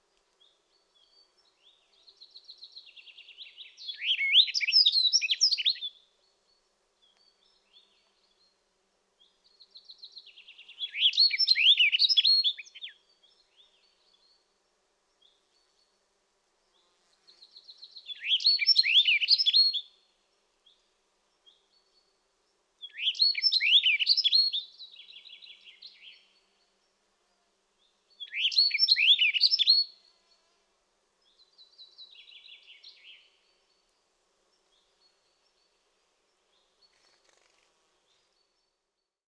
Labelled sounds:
Rustic Bunting (Emberiza rustica)
- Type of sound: song